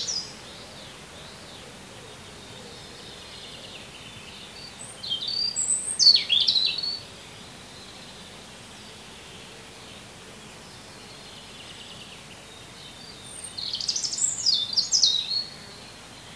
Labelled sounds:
European Robin (Erithacus rubecula)
- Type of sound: song